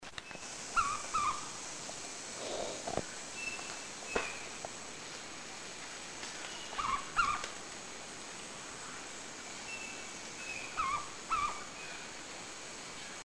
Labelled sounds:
Purple-throated Fruitcrow (Querula purpurata)
- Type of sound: call
- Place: RNA El Paujil, Serrania de las Quinchas, Santander, Colombia
- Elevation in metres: 300
- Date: 2005-03-05 10:25